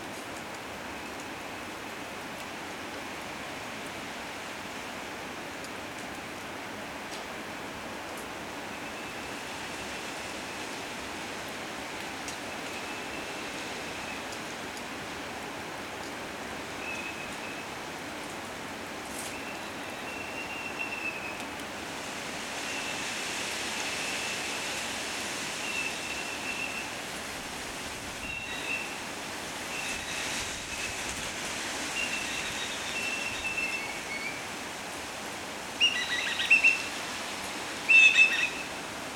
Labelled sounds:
Eurasian Whimbrel (Numenius phaeopus)
- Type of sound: nocturnal flight call
- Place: Dunkerque, Nord, Hauts-de-France, France
- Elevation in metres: 10
- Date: 2021-08-30 04:30